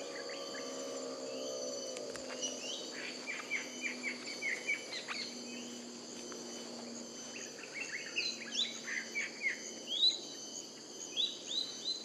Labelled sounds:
Crow-billed Drongo (Dicrurus annectens)